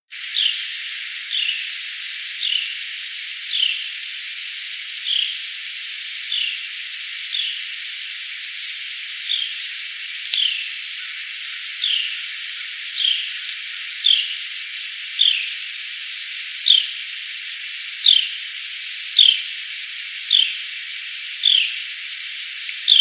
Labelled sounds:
Carolina Wren (Thryothorus ludovicianus)
- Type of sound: call
- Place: Overland Park Arboretum & Botanical Gardens, Johnson County, Kansas, United States
- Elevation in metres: 300
- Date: 2015-12-12 12:30
- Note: Same individual as XC297113. Amplification, low and high pass filters used in Audacity